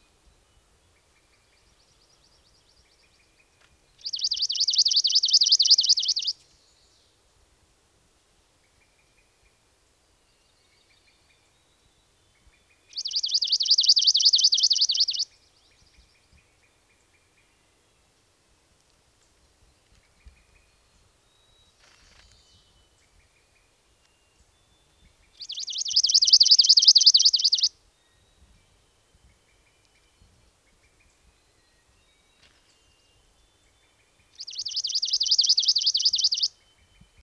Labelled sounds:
Palm Warbler (Setophaga palmarum)
- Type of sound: song